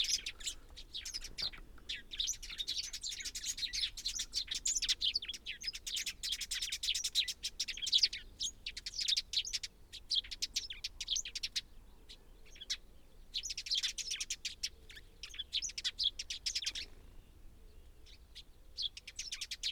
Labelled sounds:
Eurasian Tree Sparrow (Passer montanus)
- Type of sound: call
- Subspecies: montanus
- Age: adult
- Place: Ryedale District (near West Lutton), North Yorkshire, England, United Kingdom
- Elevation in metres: 100
- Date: 2021-06-03 07:19